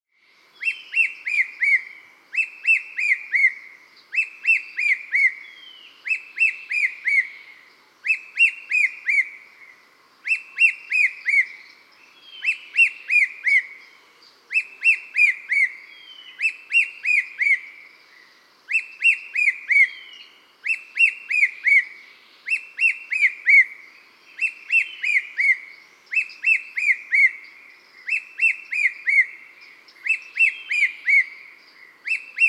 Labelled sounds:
Barred Long-tailed Cuckoo (Cercococcyx montanus)
- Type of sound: song
- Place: Magamba forest reserve, Tanga, Tanzania
- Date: 2019-11-03 08:00